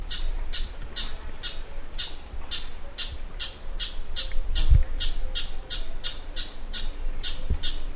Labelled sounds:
Olive Sunbird (Cyanomitra olivacea)
- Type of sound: call
- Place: Offinso, Ashanti Region, Ghana
- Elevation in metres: 360
- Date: 2016-11-20 16:00